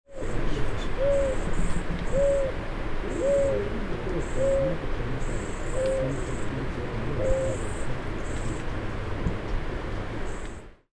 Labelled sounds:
Rufous-banded Owl (Strix albitarsis)
- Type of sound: imitation
- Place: Bosque Paja Blanca, Chota, Cajamarca, Peru
- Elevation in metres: 2900
- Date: 2008-08-08 18:51
- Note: incomplete, start missed. Not 100% sure about ID